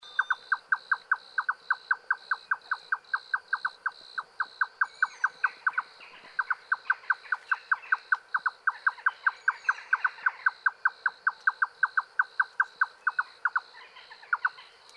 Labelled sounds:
Red-necked Nightjar (Caprimulgus ruficollis)
- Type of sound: song
- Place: Estany d'Ivars-Vilasana, El Pla d'Urgell, Catalunya, Spain
- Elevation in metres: 240
- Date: 2019-06-01 10:00